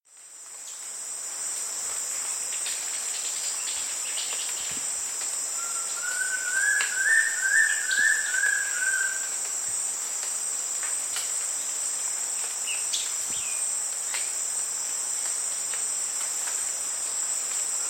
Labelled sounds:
Fasciated Antshrike (Cymbilaimus lineatus)
- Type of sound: song
- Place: Roura, Montagne des Chevaux, French Guiana
- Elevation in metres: 110
- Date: 2019-06-09 16:00